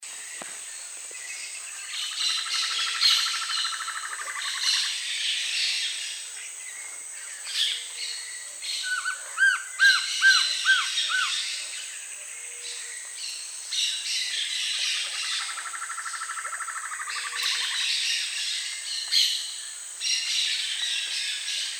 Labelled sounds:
Amazonian Antshrike (Thamnophilus amazonicus)
- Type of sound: song
- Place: Cocha Yarina, Rio Napo, Loreto, Peru
- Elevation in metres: 100
- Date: 2013-12-26 10:30
- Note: Response to playback by a male perched (same as XC163255) about 1-2m up over water in igapo-like cocha-edge vegetation, then hopped up higher in large Ficus